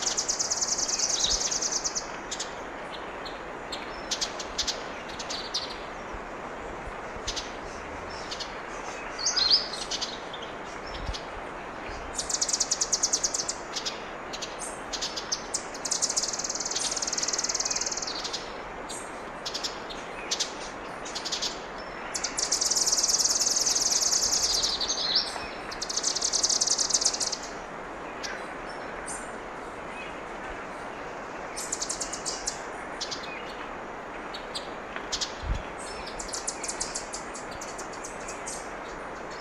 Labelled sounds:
Golden-hooded Tanager (Stilpnia larvata)